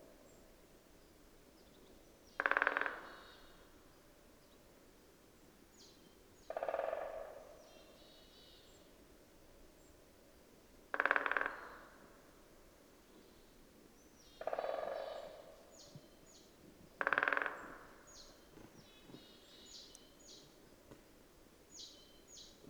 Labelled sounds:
Great Spotted Woodpecker (Dendrocopos major)
- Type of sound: drumming